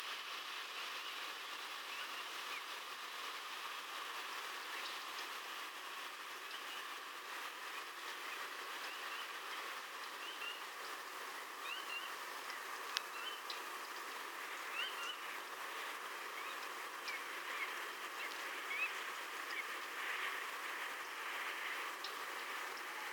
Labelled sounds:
Red Knot (Calidris canutus)
- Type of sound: nocturnal flight call
- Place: Plaça Vila VNG - Catalunya, Spain
- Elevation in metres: 20
- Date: 2022-04-24 04:04